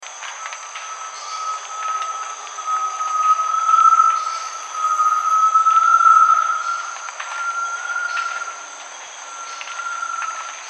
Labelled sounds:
Great Tinamou (Tinamus major)
- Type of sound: song
- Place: La Selva Biological Station, Costa Rica
- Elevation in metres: 60
- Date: 2016-12-01 14:56